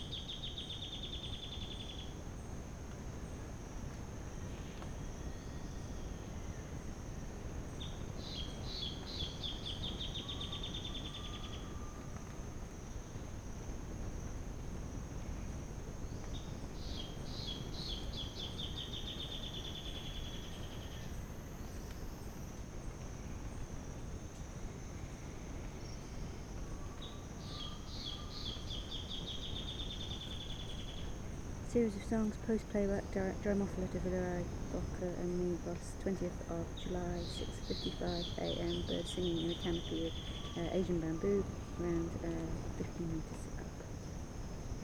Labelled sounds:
Striated Antbird (Drymophila devillei)
- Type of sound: song